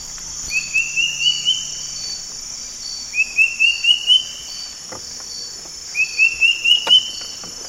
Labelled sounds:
Square-tailed Drongo-Cuckoo (Surniculus lugubris)
- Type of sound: song
- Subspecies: brachyurus
- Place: Tenegang tributary, Lower Kinabatangan River, Sabah, Borneo, Malaysia
- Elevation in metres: 10
- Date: 2015-01-09 16:00